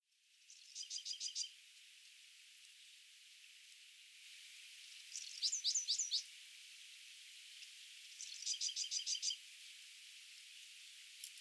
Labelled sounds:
Grass Wren (Cistothorus platensis)
- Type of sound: song
- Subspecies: platensis
- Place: Uspallata, Mendoza, Argentina
- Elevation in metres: 1900
- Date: 2018-10-15 12:00